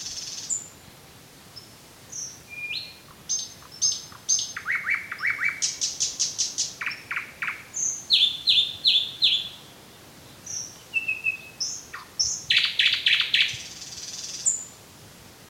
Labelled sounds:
Thrush Nightingale (Luscinia luscinia)
- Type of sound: song